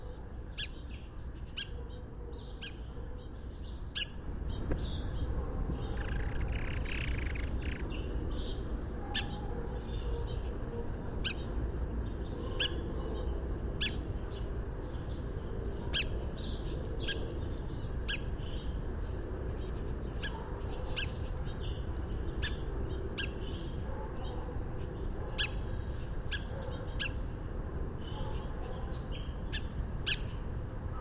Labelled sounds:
Canyon Towhee (Melozone fusca)
- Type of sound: call
- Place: Mx, Distrito Federal, Lomas de Bezares, Calle Colina, Mexico
- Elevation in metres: 2400
- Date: 2016-09-25 08:30
- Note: WILDTRONICS MONO AMPLIFIED DR 05